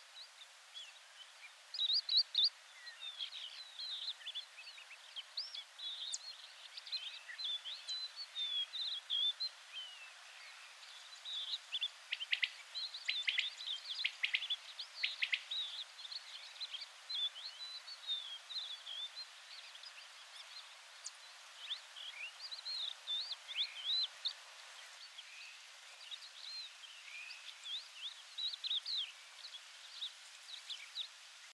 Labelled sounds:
Common Quail (Coturnix coturnix)
- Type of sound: song